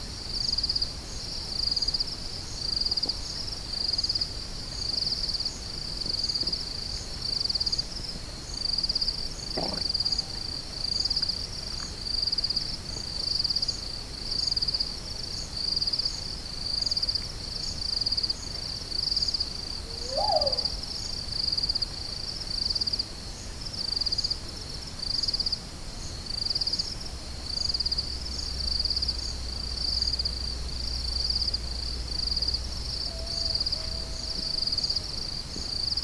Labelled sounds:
African Wood Owl (Strix woodfordii)
- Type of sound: call